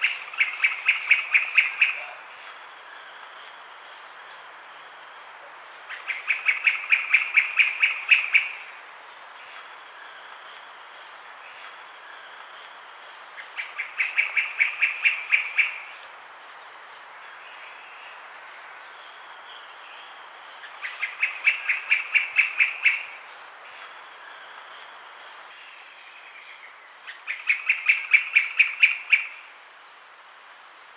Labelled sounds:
White-collared Foliage-gleaner (Anabazenops fuscus)
- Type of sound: song